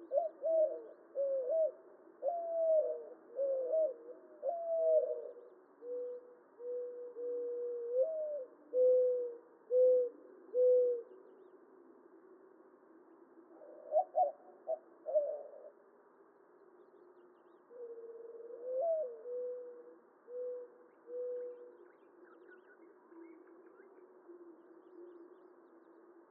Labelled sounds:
Mourning Dove (Zenaida macroura)